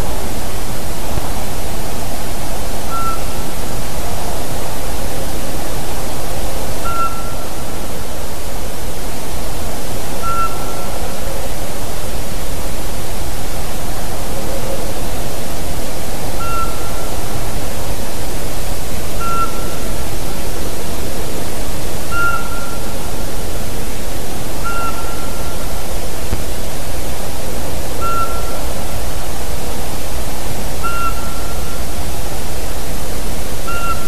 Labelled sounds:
Eurasian Pygmy Owl (Glaucidium passerinum)